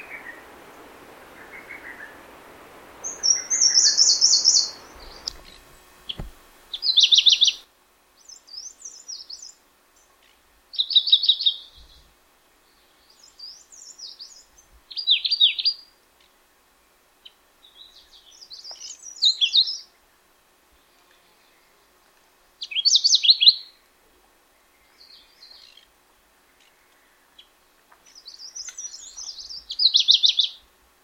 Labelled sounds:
Martens's Warbler (Phylloscopus omeiensis)
- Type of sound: song